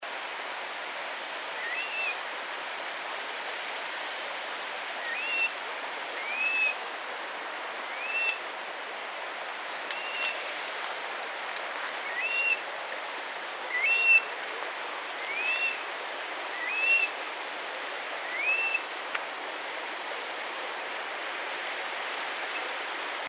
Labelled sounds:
Golden Grosbeak (Pheucticus chrysogaster)
- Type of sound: begging call
- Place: Oasis below San Pedro de Casta, Lima dept., Peru
- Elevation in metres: 2400
- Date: 2015-07-16 11:30